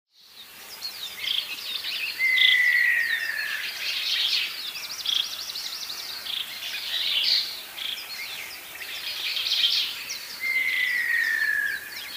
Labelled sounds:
Montezuma Quail (Cyrtonyx montezumae)
- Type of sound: song
- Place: Florida Canyon, Pima, Arizona, United States
- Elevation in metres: 1400
- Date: 2015-05-05 06:01